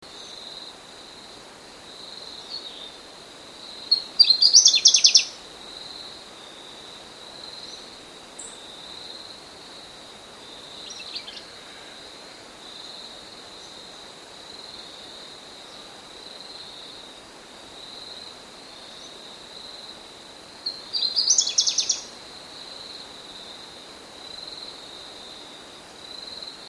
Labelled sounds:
Souimanga Sunbird (Cinnyris sovimanga)
- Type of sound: song
- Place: Lac Le Carat, Ambatofotsy, 20kms South of Antananarivo, Madagascar
- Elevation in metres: 1270
- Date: 2012-01-24